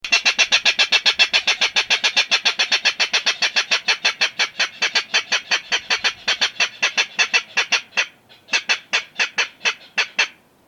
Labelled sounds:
Ridgway's Rail (Rallus obsoletus)
- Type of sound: call
- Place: Estero Santa Cruz, Sonora, Mexico
- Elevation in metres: 0
- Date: 2014-02-01 21:00
- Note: Calling after two rounds of playback in Black Mangroves